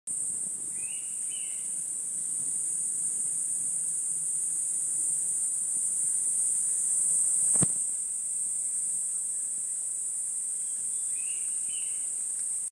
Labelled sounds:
Indian Pitta (Pitta brachyura)
- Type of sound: call
- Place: Karnala Bird Sanctuary, Raigad, Maharashtra, India
- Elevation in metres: 260
- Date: 2015-07-11 09:00